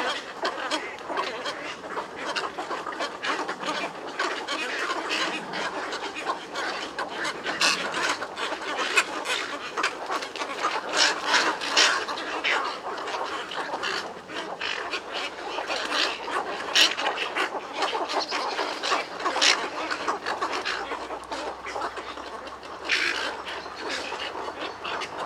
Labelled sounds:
Western Cattle Egret (Bubulcus ibis)